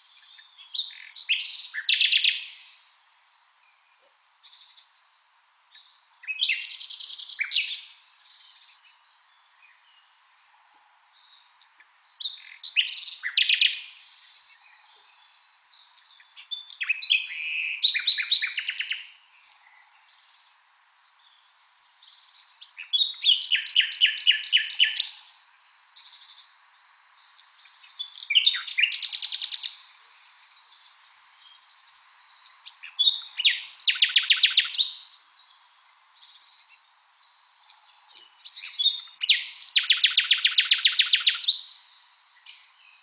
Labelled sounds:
Common Nightingale (Luscinia megarhynchos)
- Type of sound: song